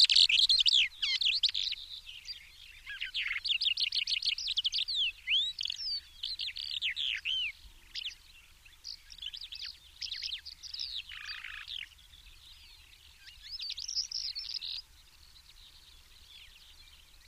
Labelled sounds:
Calandra Lark (Melanocorypha calandra)
- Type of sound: song